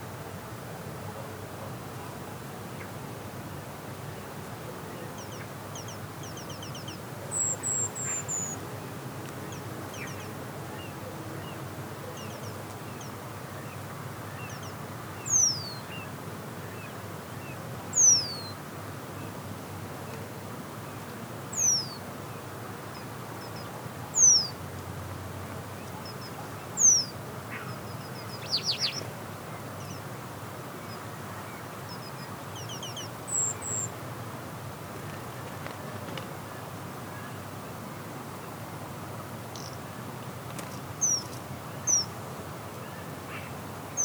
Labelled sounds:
White-crowned Penduline Tit (Remiz coronatus)